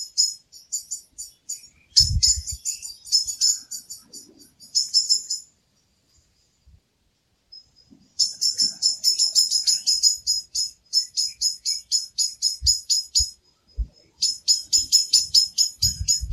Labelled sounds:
Common Blackbird (Turdus merula)
- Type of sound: alarm call
- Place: Ventimiglia, Provincia di Imperia, Liguria, Italy
- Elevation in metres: 10
- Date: 2020-06-11 11:30